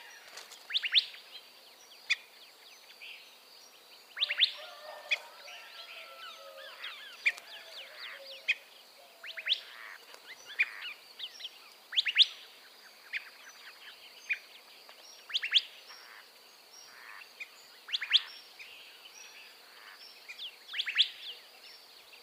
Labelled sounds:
Curve-billed Thrasher (Toxostoma curvirostre)